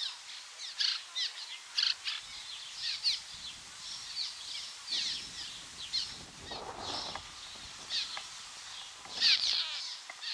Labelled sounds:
American Cliff Swallow (Petrochelidon pyrrhonota)